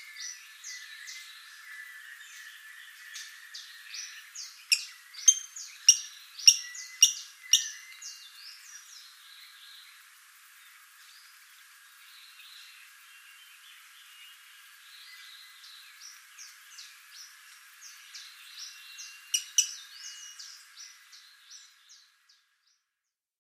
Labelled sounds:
Brown-breasted Bamboo Tyrant (Hemitriccus obsoletus)
- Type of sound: call